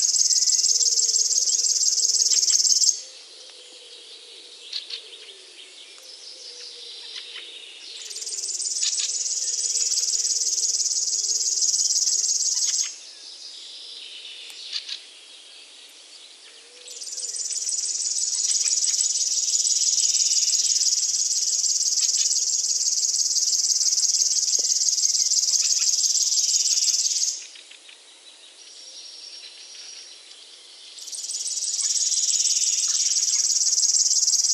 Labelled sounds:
River Warbler (Locustella fluviatilis)
- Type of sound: song